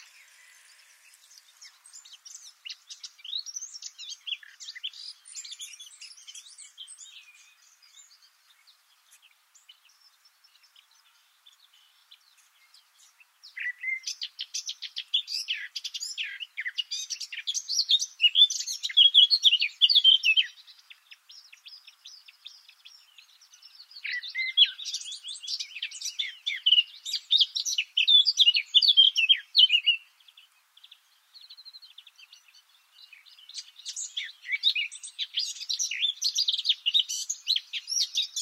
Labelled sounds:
Eurasian Blackcap (Sylvia atricapilla)
- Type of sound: song